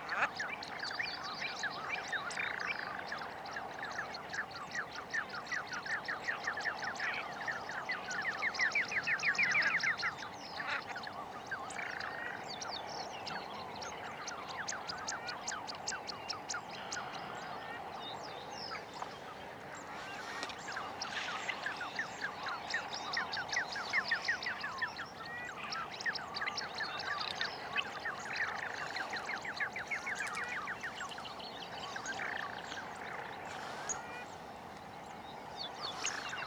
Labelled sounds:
Pied Avocet (Recurvirostra avosetta)
- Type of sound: alarm call, call
- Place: Arrondissement d'Arles (near Arles), Bouches-du-Rhone, Provence-Alpes-Côte d'Azur, France
- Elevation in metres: 0
- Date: 2023-04-10 08:30